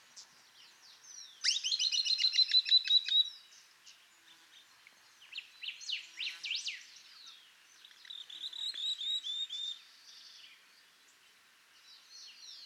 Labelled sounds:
Southern Beardless Tyrannulet (Camptostoma obsoletum)
- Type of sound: song